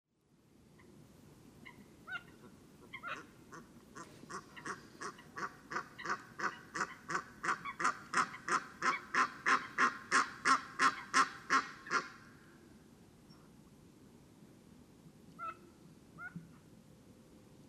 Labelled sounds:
Egyptian Goose (Alopochen aegyptiaca)
- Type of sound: alarm call
- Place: Het Riels Hoefke (near Goirle), Goirle, Noord-Brabant, Netherlands
- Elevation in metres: 20
- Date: 2019-02-15 20:00